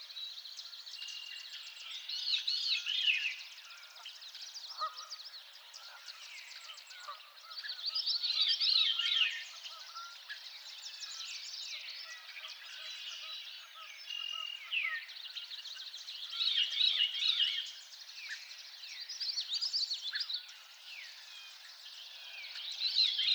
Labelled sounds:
Veery (Catharus fuscescens)